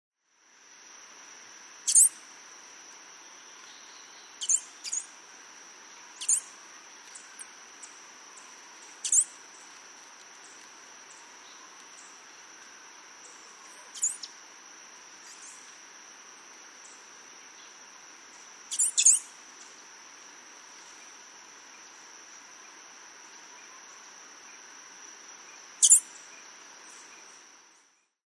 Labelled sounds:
Swallow Tanager (Tersina viridis)